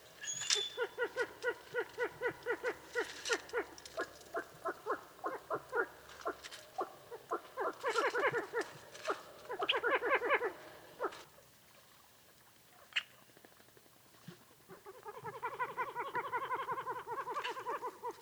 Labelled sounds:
Pied-billed Grebe (Podilymbus podiceps)